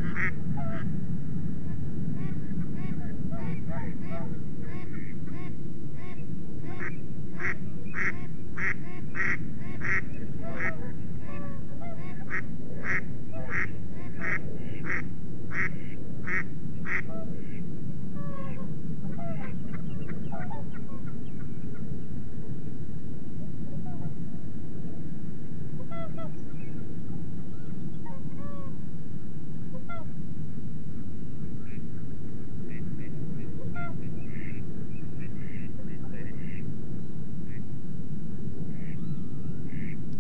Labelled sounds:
Mallard (Anas platyrhynchos)
- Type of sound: call